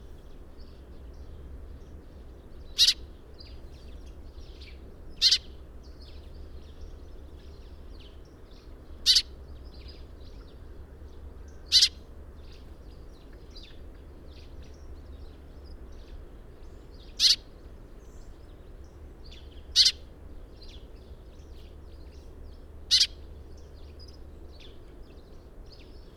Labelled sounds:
Eurasian Tree Sparrow (Passer montanus)
- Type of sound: call, flight call
- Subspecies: montanus
- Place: Bempton Cliffs, East Riding of Yorkshire, England, United Kingdom
- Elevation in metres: 90
- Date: 2019-12-13 08:44